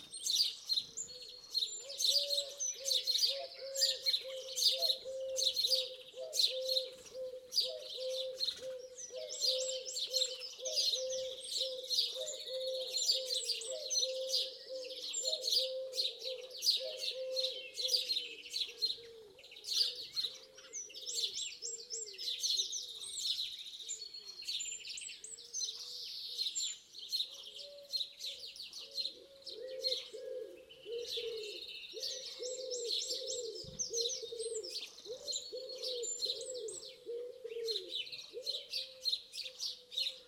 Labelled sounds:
Eurasian Tree Sparrow (Passer montanus)
- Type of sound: call